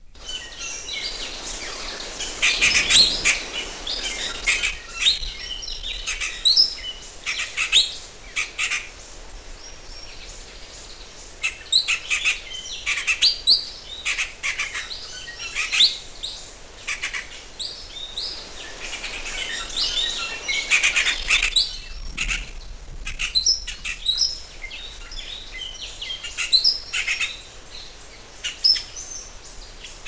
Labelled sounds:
Golden-tufted Mountain Grackle (Macroagelaius imthurni)
- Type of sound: call, song
- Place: Upper escalera, Bolivar, Venezuela
- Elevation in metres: 1000
- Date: 1994-10-22 16:00
- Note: ID certainty 100%. (Archiv. tape 13 side B track 21 seq. A)